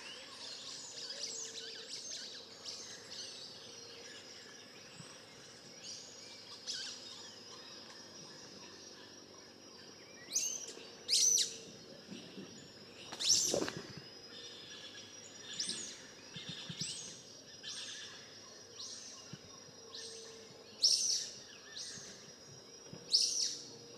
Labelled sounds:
Golden-cheeked Woodpecker (Melanerpes chrysogenys)
- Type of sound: call, drumming
- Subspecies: chrysogenys
- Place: Tecuitata (pueblo), Nayarit, Mexico
- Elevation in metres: 500
- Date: 2019-04-27 06:43
- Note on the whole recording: species seen, but not witnessed drumming, but slowing pace and circumstantial evidence support ID; interval altered at 2:23 for a good drum, and 2:45 and 3:00 for one set of calls each; and 3:08 for one drum